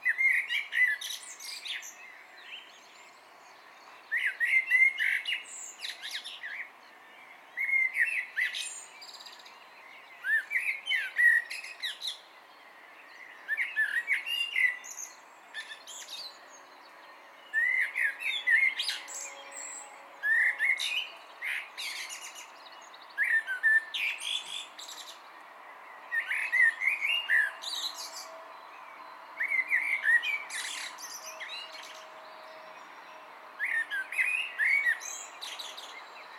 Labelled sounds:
Common Blackbird (Turdus merula)
- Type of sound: song